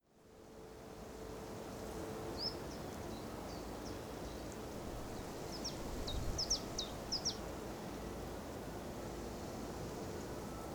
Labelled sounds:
Common Chiffchaff (Phylloscopus collybita)
- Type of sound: call, song
- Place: Baden-Württemberg (near Vaihingen an der Enz), Stuttgart, Baden-Württemberg, Germany
- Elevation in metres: 280
- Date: 2017-03-17 15:45